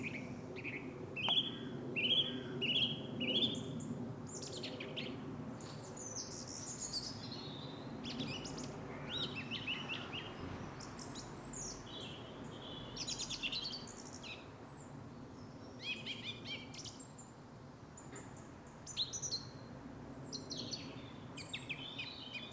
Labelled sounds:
Song Thrush (Turdus philomelos)